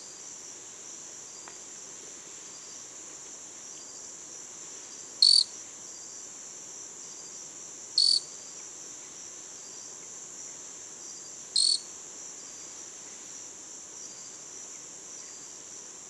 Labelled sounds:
Short-tailed Pygmy Tyrant (Myiornis ecaudatus)